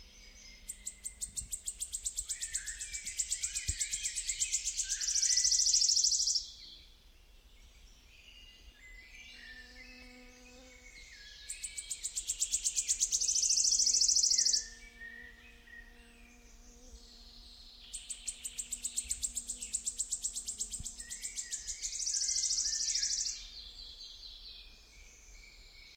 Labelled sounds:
Wood Warbler (Phylloscopus sibilatrix)
- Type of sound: song